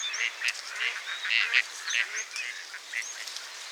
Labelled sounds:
Gadwall (Mareca strepera)
- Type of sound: flight call
- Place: Saulgé, Vienne, Aquitaine-Limousin-Poitou-Charentes, France
- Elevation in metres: 130
- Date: 2021-01-17 09:00